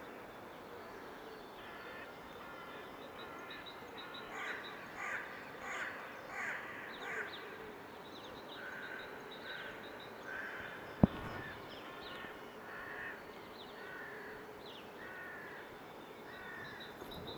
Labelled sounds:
Hooded Crow (Corvus cornix)
- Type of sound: call